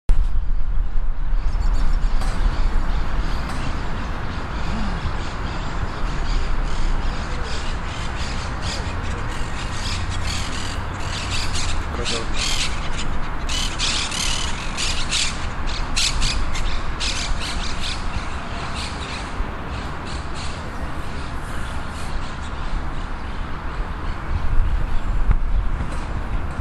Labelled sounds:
Monk Parakeet (Myiopsitta monachus)
- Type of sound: flight call
- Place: parque amate, sevilla, andalucía, Spain